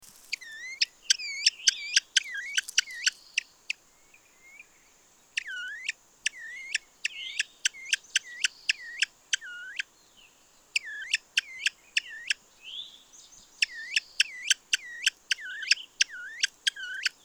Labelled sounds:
Northern Bobwhite (Colinus virginianus)
- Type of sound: call
- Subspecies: floridanus
- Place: Three Lakes WMA, Prairie Lakes Unit, Osceola Co., Florida, United States
- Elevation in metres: 20
- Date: 2012-05-20 18:00
- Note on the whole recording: calls from a female bird perched high in a tall pine tree, in pine-palmetto savannah. The bird started calling as I walked towards it, and would continue calling when I was within a certain range, but go silent once I walked away. These calls given from closer range than in XC109878